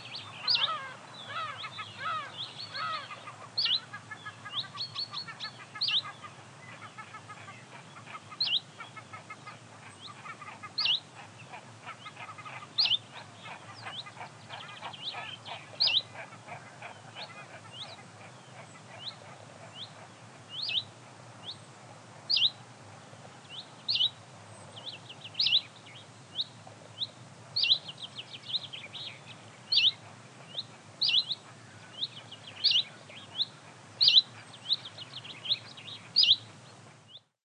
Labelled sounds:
Common Chiffchaff (Phylloscopus collybita)
- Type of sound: call